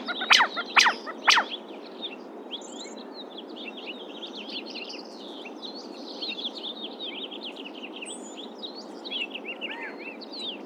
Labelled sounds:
California Quail (Callipepla californica)
- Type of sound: call